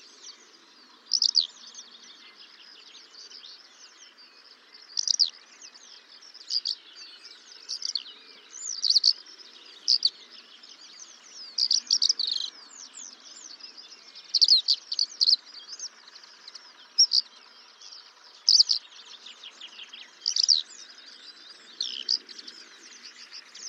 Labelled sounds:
Eurasian Skylark (Alauda arvensis)